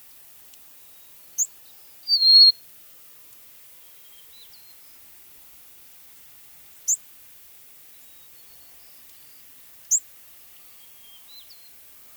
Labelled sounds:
White-crowned Sparrow (Zonotrichia leucophrys)